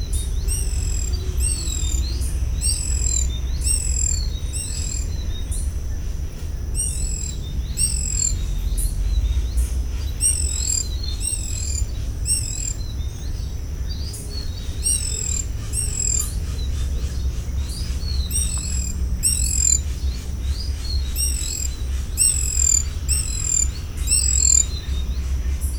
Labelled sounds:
Violet-bellied Hummingbird (Chlorestes julie)
- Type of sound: song